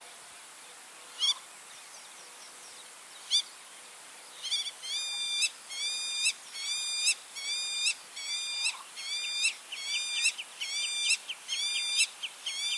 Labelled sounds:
Black-tailed Godwit (Limosa limosa)
- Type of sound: alarm call
- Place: Gmina Kock (near Zakalew), Lubartów County, Lublin Voivodeship, Poland
- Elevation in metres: 130
- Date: 2014-04-21 12:30
- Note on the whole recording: Near the nesting site